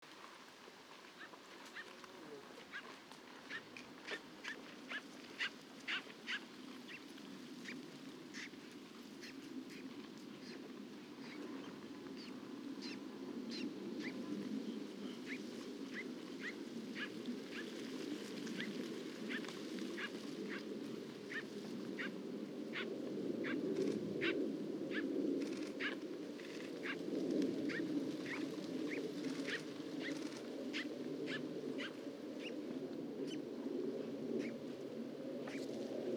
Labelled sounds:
Canada Jay (Perisoreus canadensis)
- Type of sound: call
- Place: Kenai NP, Alaska, United States
- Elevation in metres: 1500
- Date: 2017-06-16 15:00